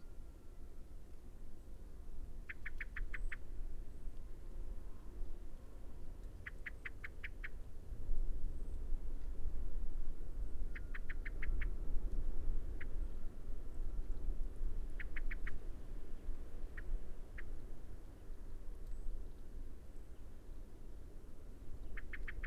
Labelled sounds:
Common Blackbird (Turdus merula)
- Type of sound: call